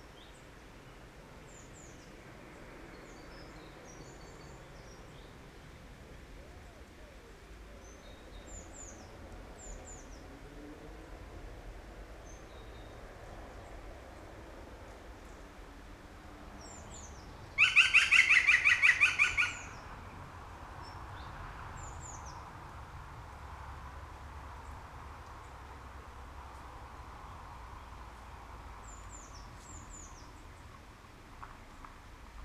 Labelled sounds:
European Green Woodpecker (Picus viridis)
- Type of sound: song